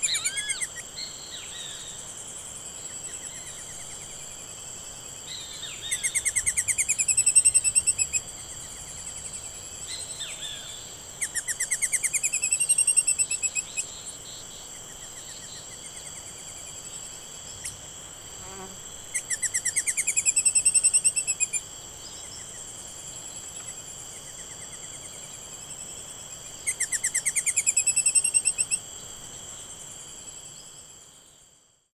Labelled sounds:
Green-tailed Goldenthroat (Polytmus theresiae)
- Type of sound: song